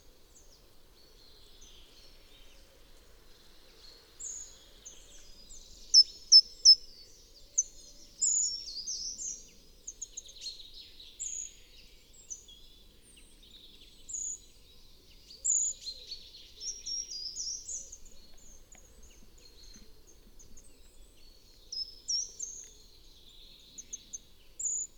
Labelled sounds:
Short-toed Treecreeper (Certhia brachydactyla)